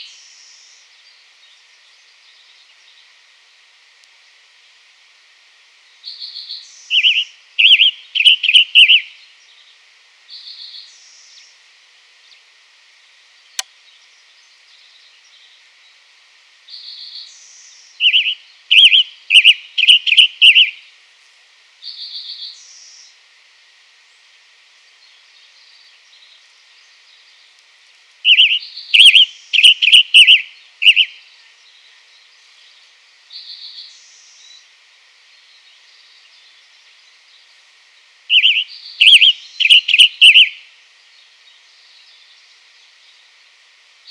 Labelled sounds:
Flame-colored Tanager (Piranga bidentata)
- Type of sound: song